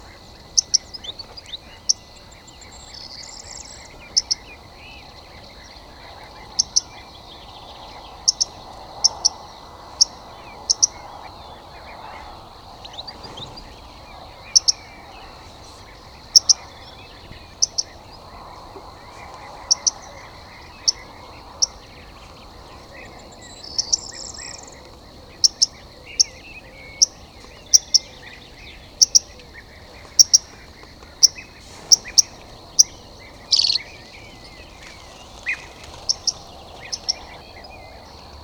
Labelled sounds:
Corn Bunting (Emberiza calandra)
- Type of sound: call
- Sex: male
- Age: adult
- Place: Rossano, Province of Cosenza, Calabria, Italy
- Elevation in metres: 240
- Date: 2022-05-05 19:22